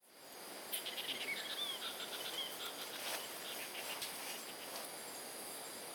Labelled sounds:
Tropical Shearwater (Puffinus bailloni)
- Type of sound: call
- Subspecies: gunax
- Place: Imapul, Vanuatu
- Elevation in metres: 240
- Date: 2021-01-10 19:24